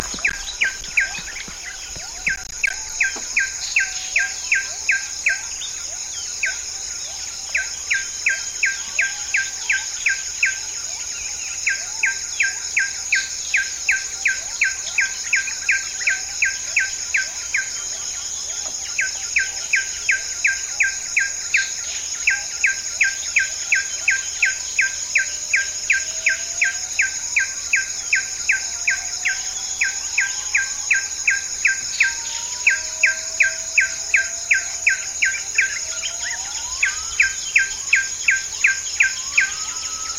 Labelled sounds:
Pin-striped Tit-Babbler (Mixornis gularis)
- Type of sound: song
- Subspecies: gularis
- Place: Jemaluang, Mersing, Johor, Malaysia
- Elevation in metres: 30
- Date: 2014-07-21 07:30